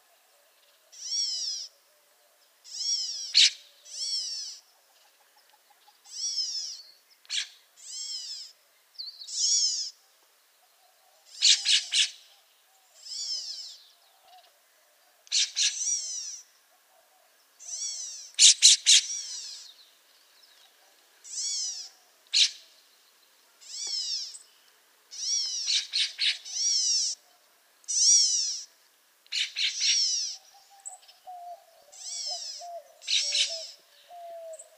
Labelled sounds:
California Gnatcatcher (Polioptila californica)
- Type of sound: call